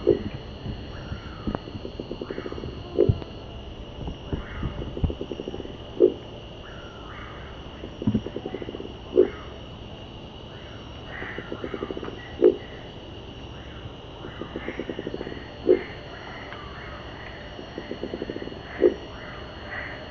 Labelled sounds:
Crested Owl (Lophostrix cristata)
- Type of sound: song